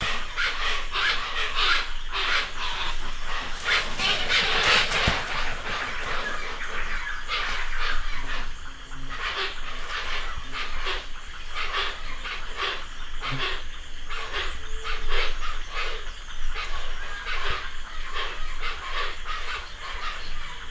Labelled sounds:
Hoatzin (Opisthocomus hoazin)
- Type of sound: alarm call, call
- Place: Estancia Sehuencoma, Bolivia
- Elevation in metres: 170
- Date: 2015-09-11 07:41
- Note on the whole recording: At least 5 birds flushed at swampy Motacu palm forest edge bordering a wetland